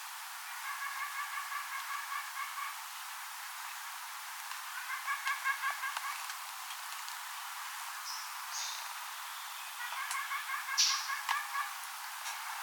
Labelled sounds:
Shelley's Greenbul (Arizelocichla masukuensis)
- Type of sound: call
- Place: Dibililo camp, daily trips from camp, Mafwemiro forest, Mpwapwa, Dodoma Region, Tanzania
- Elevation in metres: 1900
- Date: 2019-06-06 11:49